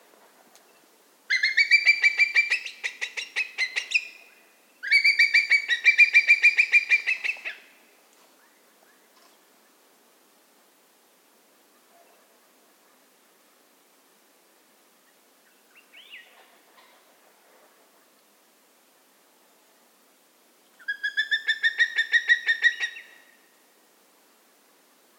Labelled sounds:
Crowned Eagle (Stephanoaetus coronatus)
- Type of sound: call
- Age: juvenile
- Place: Dibililo camp, daily trips from camp, Mafwemiro forest, Mpwapwa, Dodoma Region, Tanzania
- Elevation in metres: 2040
- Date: 2019-06-03 17:00